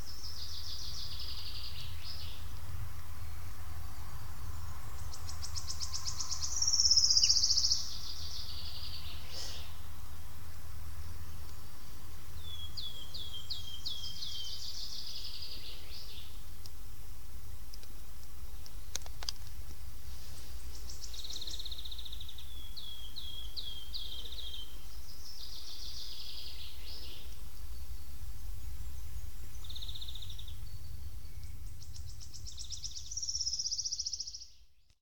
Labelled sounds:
Wood Warbler (Phylloscopus sibilatrix)